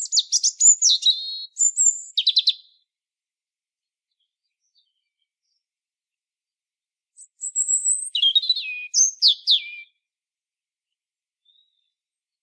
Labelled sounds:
European Robin (Erithacus rubecula)
- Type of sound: song